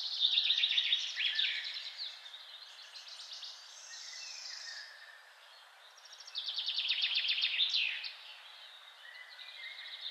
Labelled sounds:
Common Chaffinch (Fringilla coelebs)
- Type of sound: song